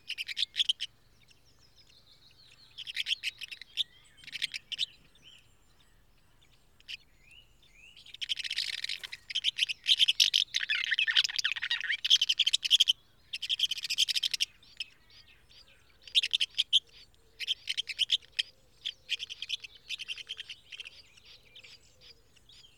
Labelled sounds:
Common House Martin (Delichon urbicum)
- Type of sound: song